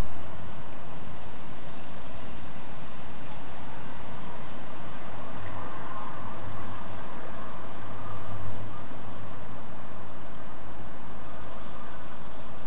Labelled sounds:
Tawny Owl (Strix aluco)